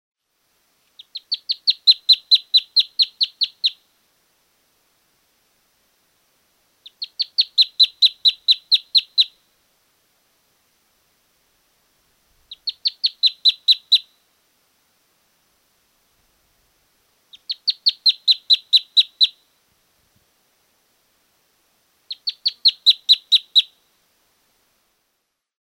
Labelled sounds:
Chaco Earthcreeper (Tarphonomus certhioides)
- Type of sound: call
- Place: Bajos Submeridionales, (ruta hacia La Costa), San Cristobal, Santa Fe, Argentina